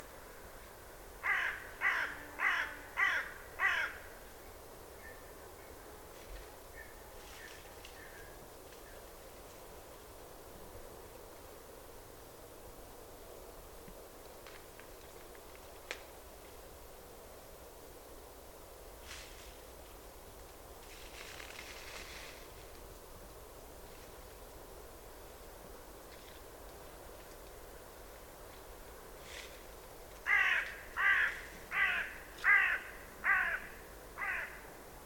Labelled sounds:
Carrion Crow (Corvus corone)
- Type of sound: call
- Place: Arrondissement d’Ath (near Bernissart), Hainaut, Wallonia, Belgium
- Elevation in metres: 20
- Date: 2021-01-10 17:00